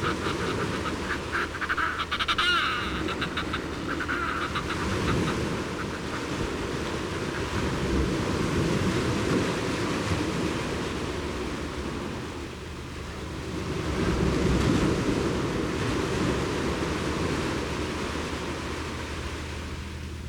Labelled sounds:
Northern Fulmar (Fulmarus glacialis)
- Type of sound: call